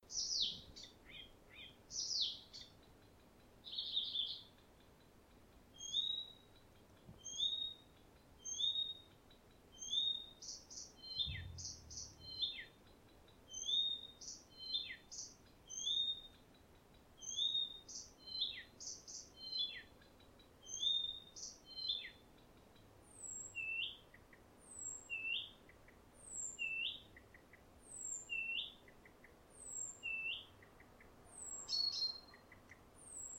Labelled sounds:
Blyth's Reed Warbler (Acrocephalus dumetorum)
- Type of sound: song
- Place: Ledberg, Linköping Municipality, Östergötlands län, Sweden
- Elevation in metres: 70
- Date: 2018-06-10 01:30
- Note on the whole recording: Koltrast 0:23, Bofink 0:31 2:55, 3:47, Hämpling 0:38, Björktrast 0:38, Grönfink 1:05 5:10, Sävsparv 1:18, Ladusvala 1:23, Gröngöling? 1:30, Skata 2:20, Grönsiska 2:21 2:55, Blåmes 3:10, Törnsångare 4:13, Skrattmås 5:03